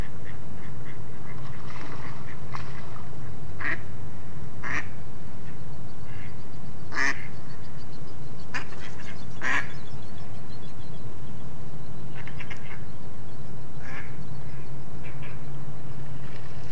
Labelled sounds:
Mallard (Anas platyrhynchos)
- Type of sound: call
- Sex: female
- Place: Cuskinny Marsh, Cobh, Ireland
- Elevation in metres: 0
- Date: 2021-03-13 9:00